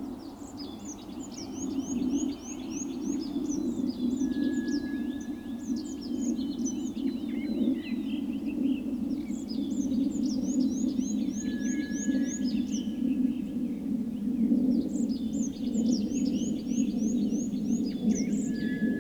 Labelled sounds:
Olive-backed Pipit (Anthus hodgsoni)
- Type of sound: song